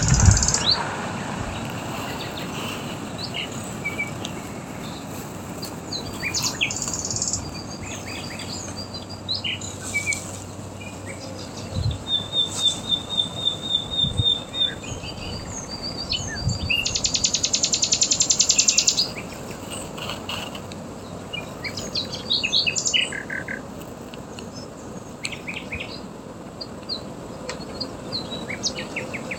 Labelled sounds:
Common Nightingale (Luscinia megarhynchos)
- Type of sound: song